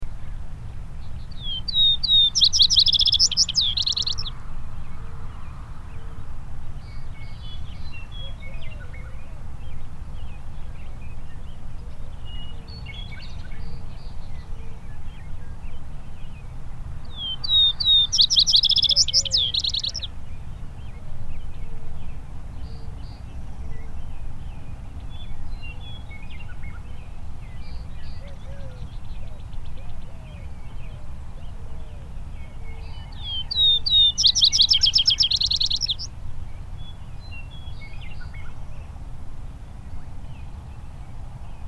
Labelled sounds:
Vesper Sparrow (Pooecetes gramineus)
- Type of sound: song
- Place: East Boulder Trail/White Rocks Trail junction, Boulder County, Colorado, United States
- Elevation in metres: 1600
- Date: 2015-05-30 06:21
- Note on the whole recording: Natural song from a bird perched on a fencepost about 20m from me in a ravine with 3-leaf sumac